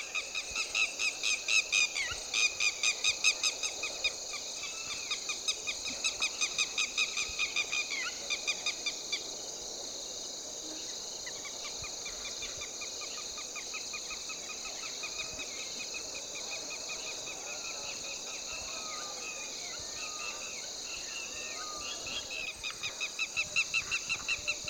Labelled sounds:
Red-wattled Lapwing (Vanellus indicus)
- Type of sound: call